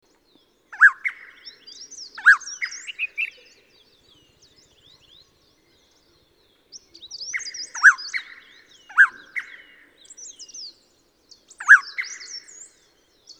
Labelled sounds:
Rusty-cheeked Scimitar Babbler (Erythrogenys erythrogenys)
- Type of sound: song
- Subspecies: erythrogenys
- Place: Devalsari, Uttarakhand, India
- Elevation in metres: 1640
- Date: 2018-03-17 06:16